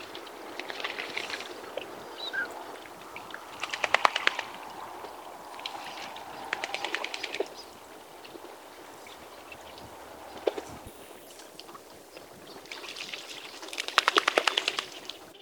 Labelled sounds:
Green-winged Teal (Anas carolinensis)
- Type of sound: call